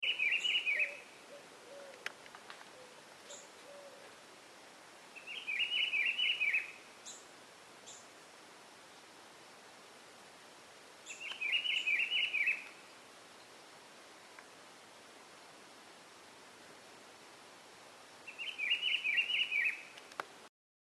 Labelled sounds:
Rufous-browed Peppershrike (Cyclarhis gujanensis)
- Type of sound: song
- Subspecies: ochrocephala
- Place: Bofete, São Paulo, Brazil
- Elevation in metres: 600
- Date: 2012-06-20
- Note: Fazenda Santa Terezinha / Bofete / Sp